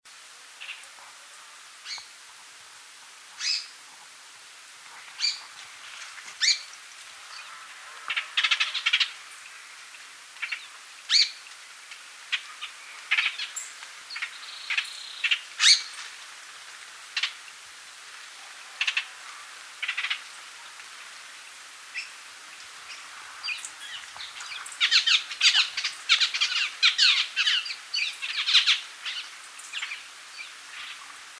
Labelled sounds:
Austral Blackbird (Curaeus curaeus)
- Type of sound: call, allarm call
- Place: Piedra Azul Alto, Puerto Montt, Llanquihue, Los Lagos, Chile
- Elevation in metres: 100
- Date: 2020-02-27 14:10